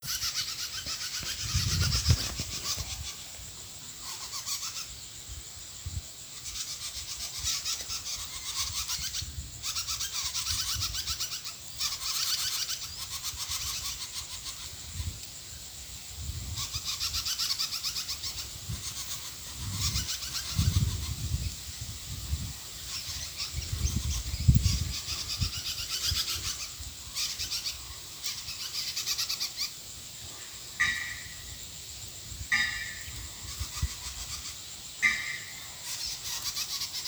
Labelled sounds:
White-gaped Honeyeater (Stomiopera unicolor)
- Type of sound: alarm call
- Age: adult
- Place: Lambells Lagoon, Litchfield Municipality, Northern Territory, Australia
- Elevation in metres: 20
- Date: 2023-07-29 13:02
- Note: mobbing call directed at long dead flying fox (Pteropus sp.)